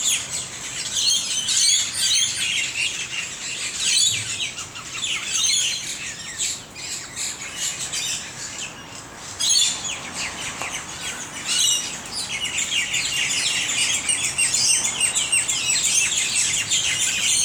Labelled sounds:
Common Myna (Acridotheres tristis)